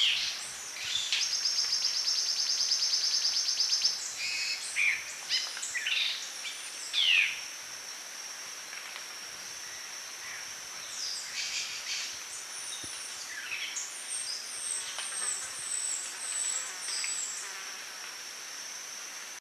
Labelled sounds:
Violaceous Euphonia (Euphonia violacea)